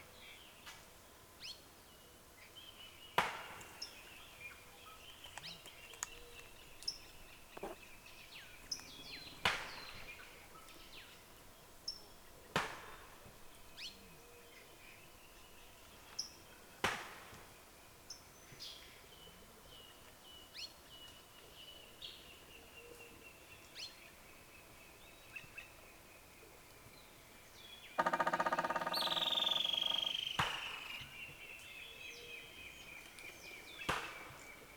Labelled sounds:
Lineated Woodpecker (Dryocopus lineatus)
- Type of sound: drumming